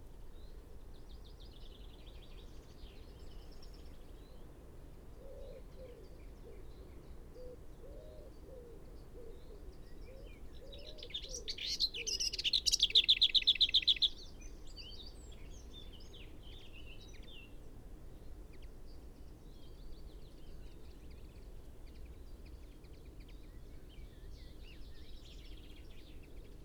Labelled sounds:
Lesser Whitethroat (Curruca curruca)
- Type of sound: song